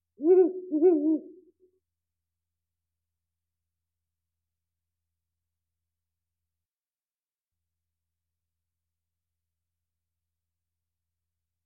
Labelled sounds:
Ural Owl (Strix uralensis)
- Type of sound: call